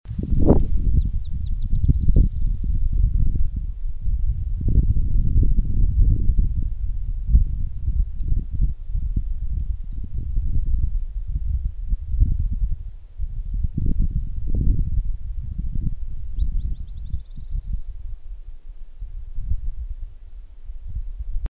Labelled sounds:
Black-chinned Sparrow (Spizella atrogularis)
- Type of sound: song
- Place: Rio Verde, Maricopa County, Arizona, United States
- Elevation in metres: 1800
- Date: 2018-04-16 10:00
- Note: Two songs from a distant singing bird